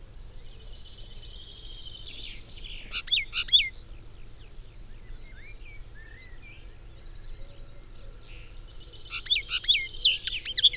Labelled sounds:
Common Linnet (Linaria cannabina)
- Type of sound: song